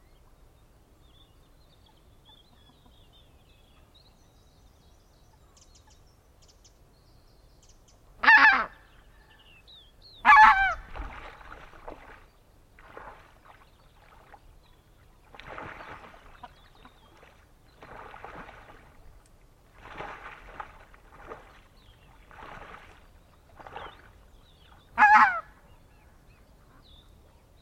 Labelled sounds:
Greater White-fronted Goose (Anser albifrons)
- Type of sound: call